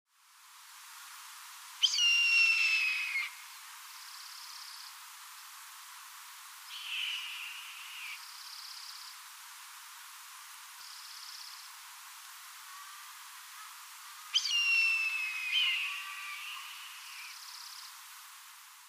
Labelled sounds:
Red-tailed Hawk (Buteo jamaicensis)
- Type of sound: call
- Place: John Dean PP, North Saanich, British Columbia, Canada
- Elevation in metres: 300
- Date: 2012-05-10 12:30